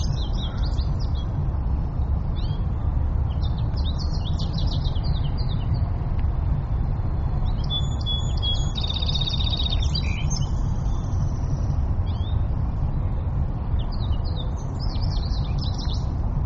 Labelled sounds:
Song Sparrow (Melospiza melodia)
- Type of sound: song